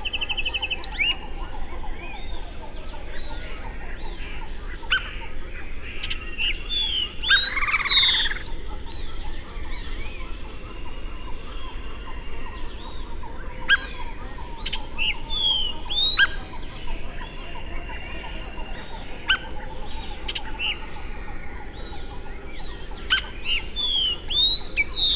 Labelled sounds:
Epaulet Oriole (Icterus cayanensis)
- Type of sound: song